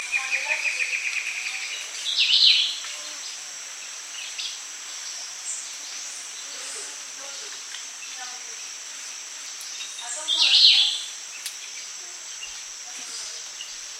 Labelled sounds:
Buff-cheeked Greenlet (Pachysylvia muscicapina)
- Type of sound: song
- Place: Roura, Crique Saint-Georges, French Guiana
- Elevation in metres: 10
- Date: 2019-01-06 11:30